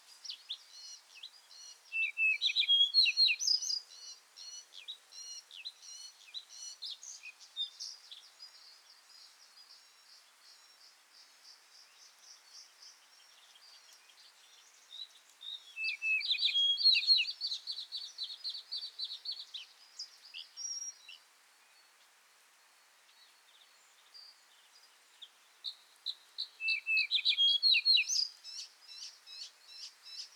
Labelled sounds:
Bluethroat (Luscinia svecica)
- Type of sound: song